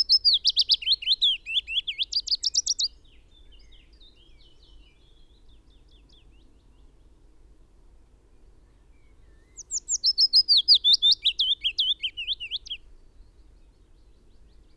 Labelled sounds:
Willow Warbler (Phylloscopus trochilus)
- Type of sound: song